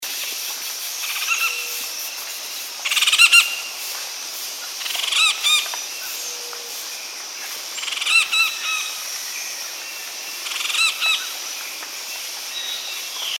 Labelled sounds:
Yellow-tufted Woodpecker (Melanerpes cruentatus)
- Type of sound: song
- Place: Iberia, Madre de Dios, Peru
- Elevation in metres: 300
- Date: 2011-11-15 05:58
- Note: Natural song from a bird high in tree by pasture edge